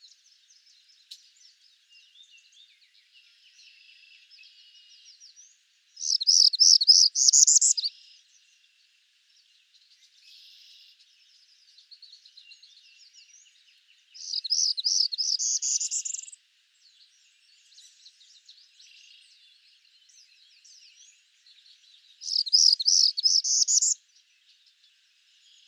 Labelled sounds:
Northern Parula (Setophaga americana)
- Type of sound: song